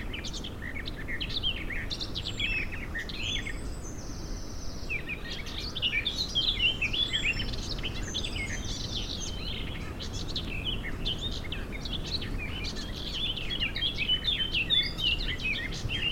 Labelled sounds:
Garden Warbler (Sylvia borin)
- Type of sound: song